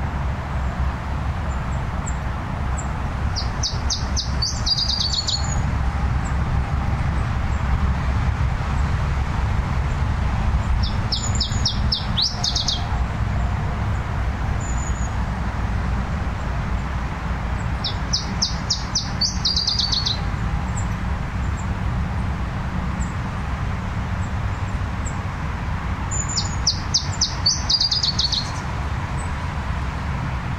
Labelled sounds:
Iberian Chiffchaff (Phylloscopus ibericus)
- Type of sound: song